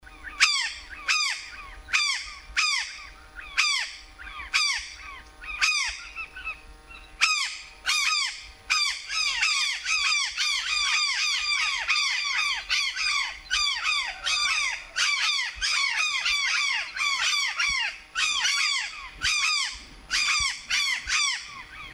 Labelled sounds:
Azure Jay (Cyanocorax caeruleus)
- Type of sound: song
- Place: Rio Preto, Itanhaém, São Paulo State, Brazil
- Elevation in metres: 10
- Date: 2011-05-24 06:30